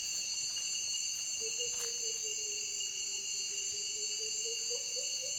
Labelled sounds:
Gabon Coucal (Centropus anselli)
- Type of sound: call
- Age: adult
- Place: Djomo, Bayanga, Sangha-Mbare, Central African Republic
- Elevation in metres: 380
- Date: 2021-01-10 06:00